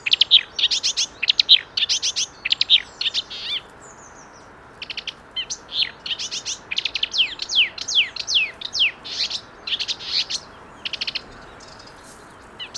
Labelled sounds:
Marsh Warbler (Acrocephalus palustris)
- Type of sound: song